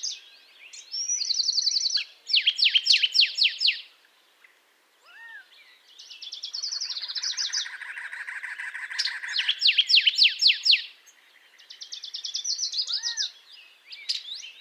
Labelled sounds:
Canyon Towhee (Melozone fusca)
- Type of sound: song